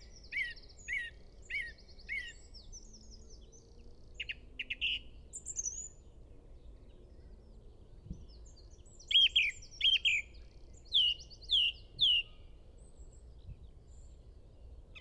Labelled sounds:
Song Thrush (Turdus philomelos)
- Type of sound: song